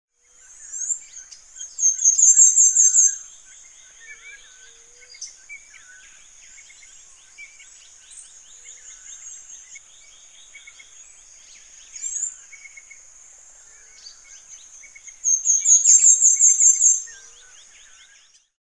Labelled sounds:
Glaucous Tanager (Thraupis glaucocolpa)
- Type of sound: song
- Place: Morrocoy NP, Falcon, Venezuela
- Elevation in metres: 0
- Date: 1997-02-10 07:00
- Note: ID certainty 100%. (Archiv. tape 53 side A track 9 seq. A)